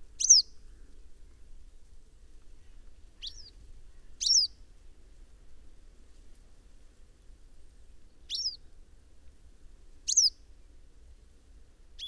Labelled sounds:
Western Yellow Wagtail (Motacilla flava)